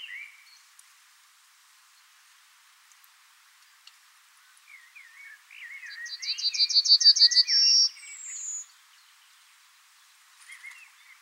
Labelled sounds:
Yellowhammer (Emberiza citrinella)
- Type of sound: song